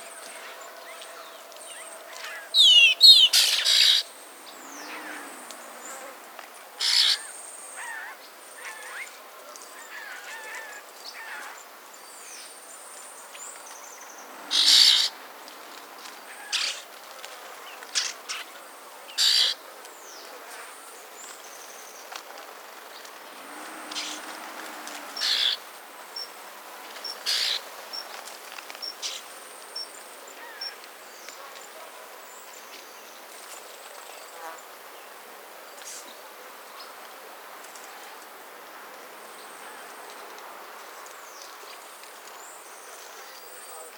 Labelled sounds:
Palmchat (Dulus dominicus)
- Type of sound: alarm call